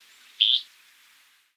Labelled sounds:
Restless Flycatcher (Myiagra inquieta)
- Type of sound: call
- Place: Kyeemagh, Rockdale City Council, New South Wales, Australia
- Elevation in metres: 0
- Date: 2017-06-04 16:30
- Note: Short grating call